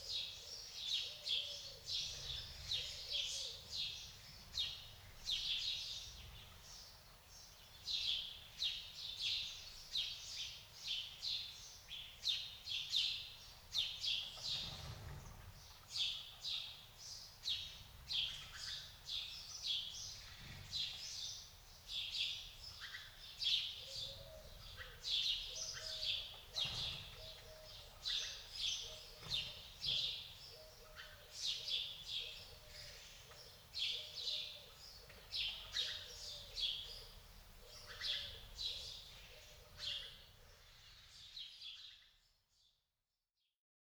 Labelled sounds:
House Sparrow (Passer domesticus)
- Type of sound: call